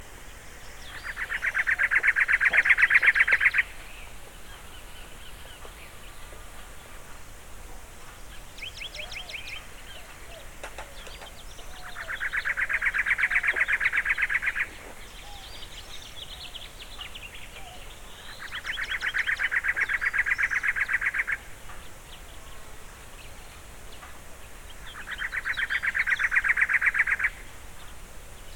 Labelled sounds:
Cactus Wren (Campylorhynchus brunneicapillus)
- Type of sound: song
- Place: San Juan del Prado area, Nuevo Leon, Mexico
- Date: 2000-05-31 07:00
- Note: ID certainty 100%. (Archiv. tape 101 side B track 48 seq. A)